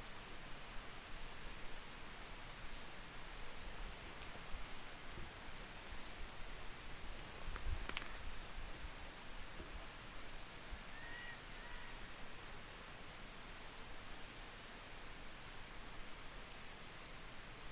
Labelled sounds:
Pale-bellied Hermit (Phaethornis anthophilus)
- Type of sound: call